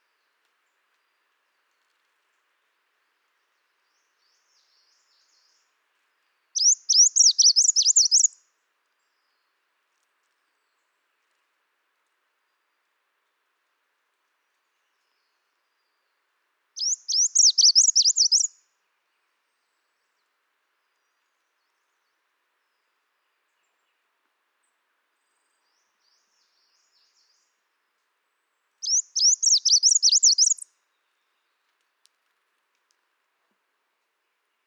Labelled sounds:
Hartert's Leaf Warbler (Phylloscopus goodsoni)